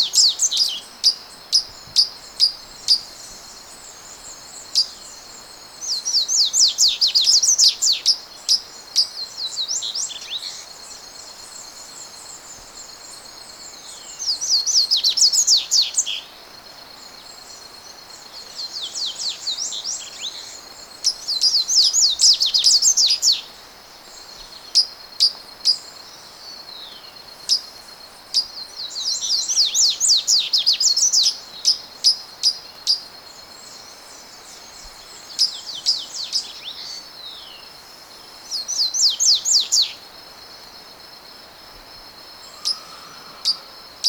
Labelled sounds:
Brown Violetear (Colibri delphinae)
- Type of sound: song